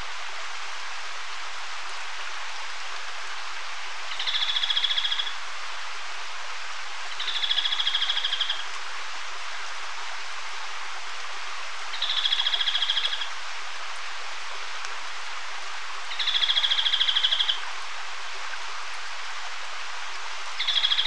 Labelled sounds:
Chusquea Tapaculo (Scytalopus parkeri)
- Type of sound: song